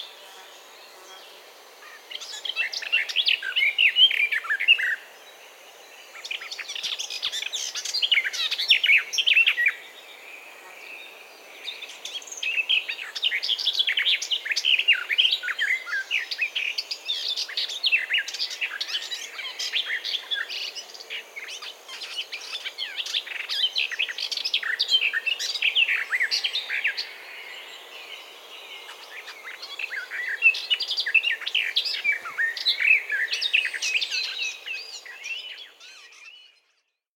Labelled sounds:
Garden Warbler (Sylvia borin)
- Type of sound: song